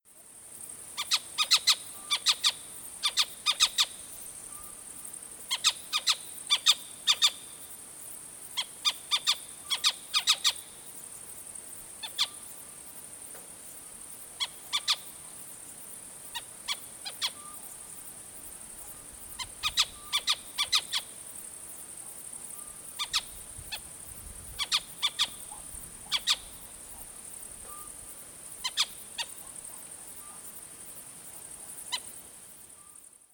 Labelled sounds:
Little Owl (Athene noctua)
- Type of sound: alarm call
- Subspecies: indigena
- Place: Near Kothreas, Kephalonia, Ionian Islands, Greece
- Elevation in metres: 340
- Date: 2014-07-18 23:00
- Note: Calling from top of a cypress, reason for alarm unknown